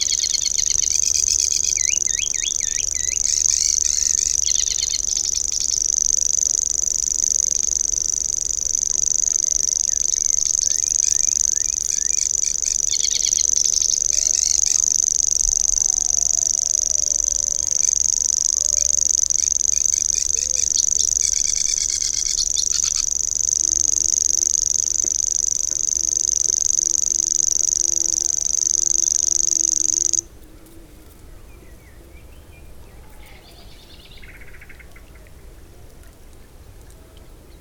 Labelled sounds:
Sedge Warbler (Acrocephalus schoenobaenus)
- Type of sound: song